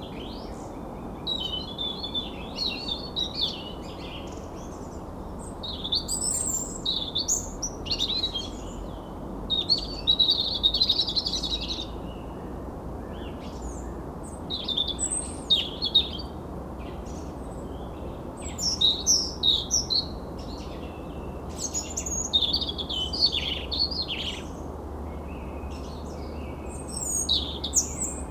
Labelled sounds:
European Robin (Erithacus rubecula)
- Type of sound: song